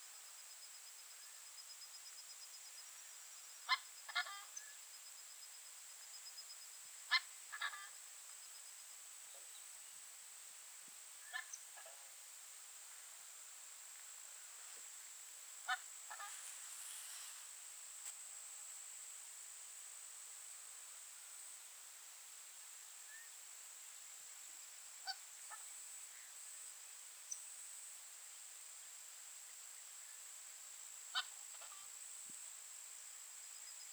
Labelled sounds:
Coscoroba Swan (Coscoroba coscoroba)
- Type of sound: flight call
- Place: Aceguá, Rio Grande do Sul, Brazil
- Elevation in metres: 130
- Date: 2023-07-30